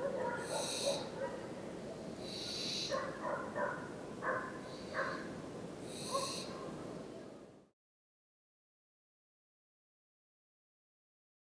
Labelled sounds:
Western Barn Owl (Tyto alba)